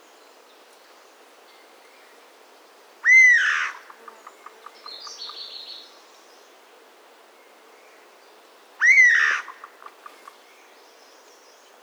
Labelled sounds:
Chinese Bamboo Partridge (Bambusicola thoracicus)